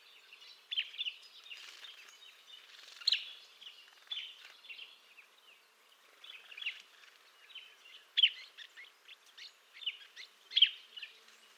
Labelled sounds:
Grey Silky-flycatcher (Ptiliogonys cinereus)
- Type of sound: call